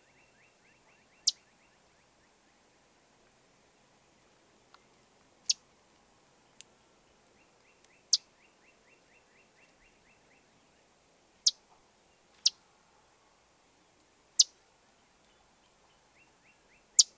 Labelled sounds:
Sedge Wren (Cistothorus stellaris)
- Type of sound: call